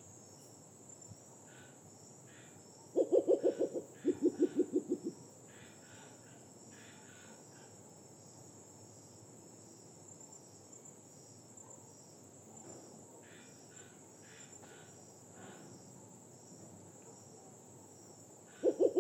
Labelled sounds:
Spectacled Owl (Pulsatrix perspicillata)
- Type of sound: song